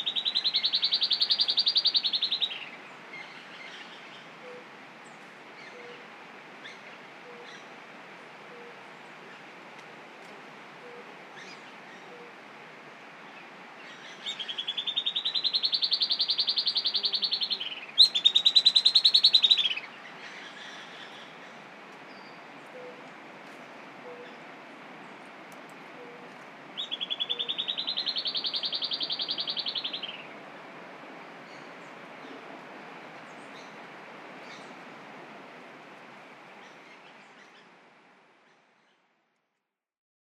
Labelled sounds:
Silvered Antbird (Sclateria naevia)
- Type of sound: song